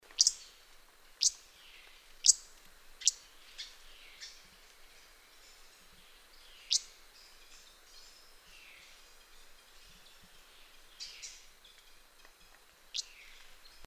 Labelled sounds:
Fan-tailed Berrypecker (Melanocharis versteri)
- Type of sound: call
- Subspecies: versteri
- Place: Garden House, Arfak Mountains, Papua, Indonesia
- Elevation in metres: 1800
- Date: 2009-07-16 10:00